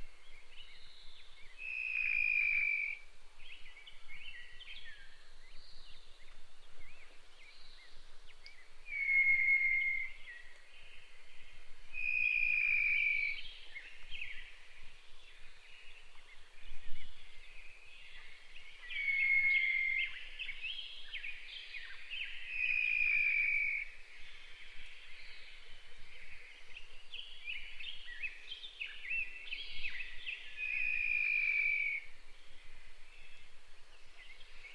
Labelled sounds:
Montezuma Quail (Cyrtonyx montezumae)
- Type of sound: song